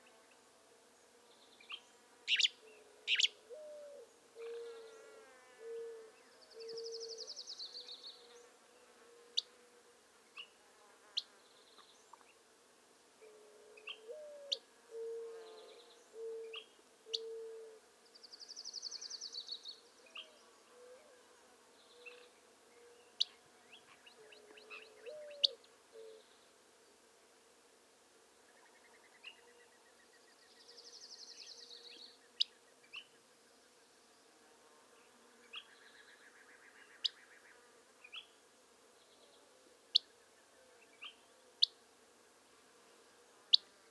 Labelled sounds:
American Grey Flycatcher (Empidonax wrightii)
- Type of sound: call